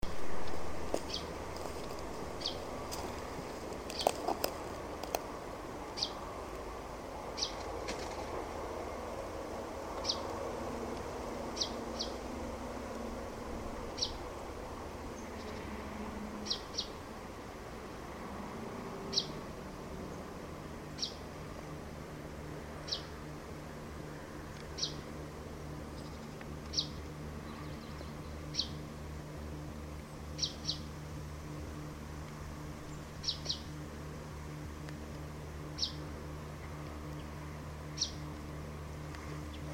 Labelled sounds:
Common Chaffinch (Fringilla coelebs)
- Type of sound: call
- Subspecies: africana
- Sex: male
- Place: Constantine, Algeria
- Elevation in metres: 950
- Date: 2018-08-23 10:00
- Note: Calling well and pretty distinctive looking